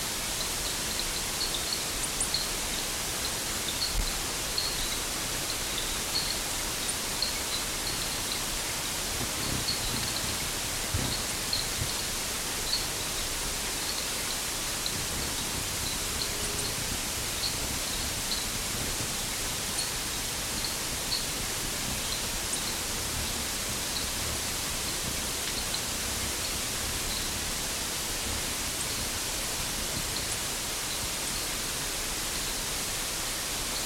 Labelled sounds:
Blue-and-black Tanager (Tangara vassorii)
- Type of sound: call